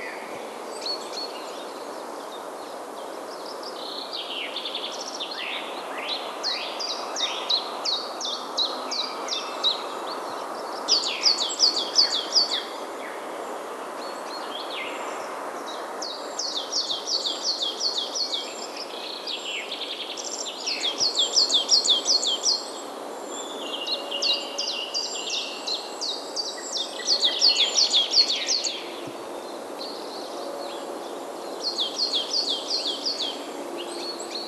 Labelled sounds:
Common Chiffchaff (Phylloscopus collybita)
- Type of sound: song